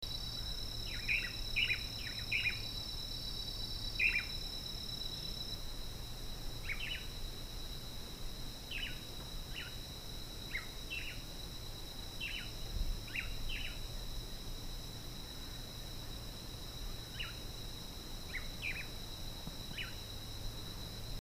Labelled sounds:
Blue Manakin (Chiroxiphia caudata)
- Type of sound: call
- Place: Salseiro, Vidal Ramos, Santa Catarina, Brazil
- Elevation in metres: 400
- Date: 2010-01-15